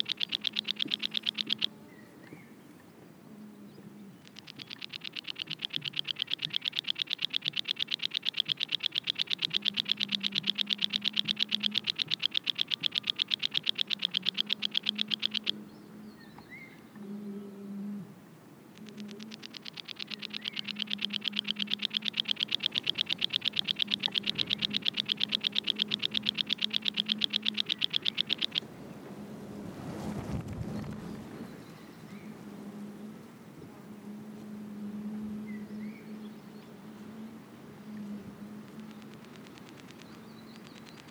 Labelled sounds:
Brown Bush Warbler (Locustella luteoventris)
- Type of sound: song